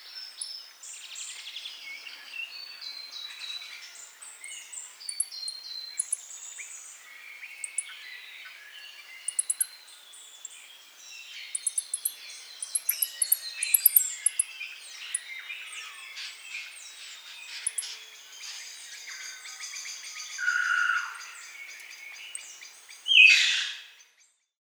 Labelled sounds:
Rifleman (Acanthisitta chloris)